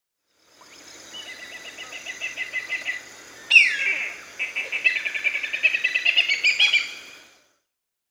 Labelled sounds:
Whistling Kite (Haliastur sphenurus)
- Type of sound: call
- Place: Kakadu National Park (near Kakadu), Northern Territory, Australia
- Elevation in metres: 80
- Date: 2012-09-07 08:30